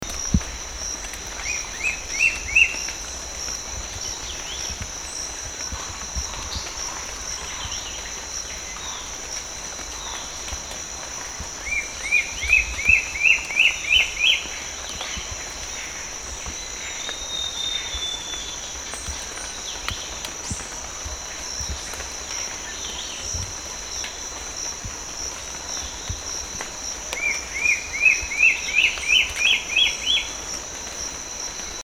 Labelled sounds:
Wing-banded Antbird (Myrmornis torquata)
- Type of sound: song
- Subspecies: torquata
- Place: Manaus, Amazonas, Brazil
- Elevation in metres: 120
- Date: 2022-09-10 07:00